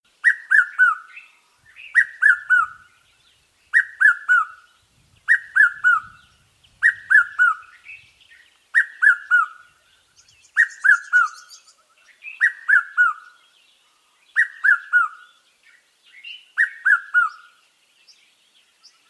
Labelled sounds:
Red-chested Cuckoo (Cuculus solitarius)
- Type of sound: call
- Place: Grahamstown (near Alicedale), Western District, Eastern Cape, South Africa
- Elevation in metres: 340
- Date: 2014-11-02 08:00